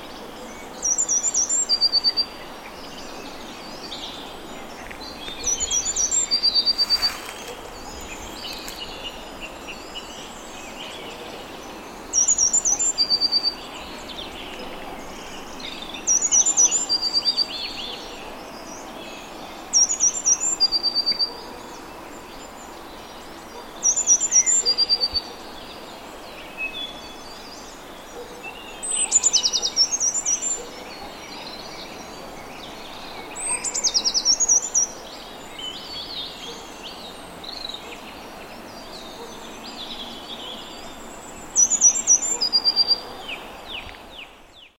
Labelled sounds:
Eurasian Blue Tit (Cyanistes caeruleus)
- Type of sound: song